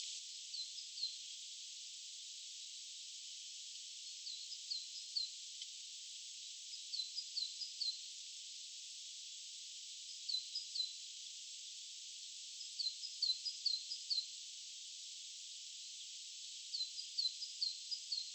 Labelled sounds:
Coal Tit (Periparus ater)
- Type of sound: song
- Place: Siebentischwald, Augsburg, Bavarian Swabia, Bavaria(katta 1), Germany
- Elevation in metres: 500
- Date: 2016-02-10 09:30